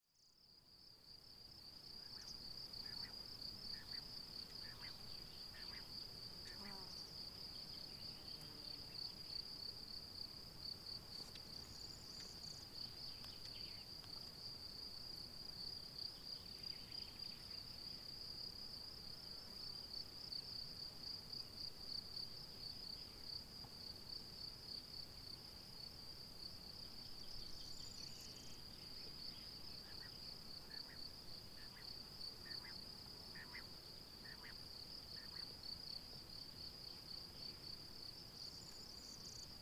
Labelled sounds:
Common Quail (Coturnix coturnix)
- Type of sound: call
- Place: Valle Castellana, TE, Italy
- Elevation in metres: 1400
- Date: 2020-06-26 16:00
- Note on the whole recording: Mountain pasture